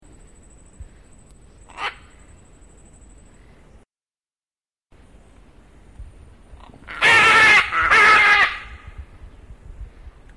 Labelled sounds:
Scarlet Macaw (Ara macao)
- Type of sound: call
- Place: Andrew's Camp, Noel Kempff Mercado NP, Santa Cruz, Bolivia
- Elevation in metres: 200
- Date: 1993-04-08 12:00
- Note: A pair. The loud screams were when they flew off